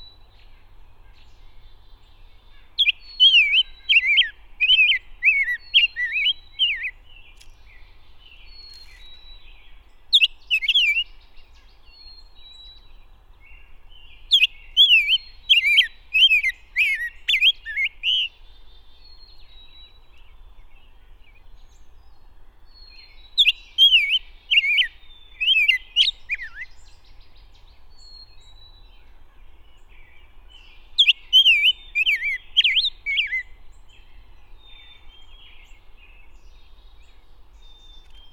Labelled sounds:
Rose-breasted Grosbeak (Pheucticus ludovicianus)